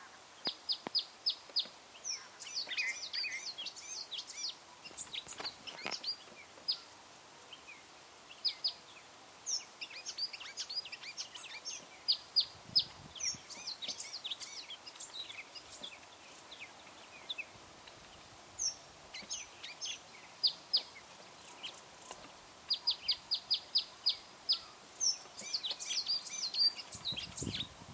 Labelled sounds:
Malachite Sunbird (Nectarinia famosa)
- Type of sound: song
- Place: Grahamstown, Western District, Eastern Cape, South Africa
- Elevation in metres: 600
- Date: 2016-10-25 07:00
- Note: Male Malachite Sunbird male in full breeding plumage calling from some flowering plants that have nectar in a suburban garden